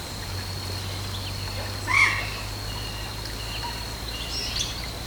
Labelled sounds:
Common Moorhen (Gallinula chloropus)
- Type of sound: call
- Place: Santiago (near Tavira), Tavira, Faro, Portugal
- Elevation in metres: 10
- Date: 2019-02-07 17:18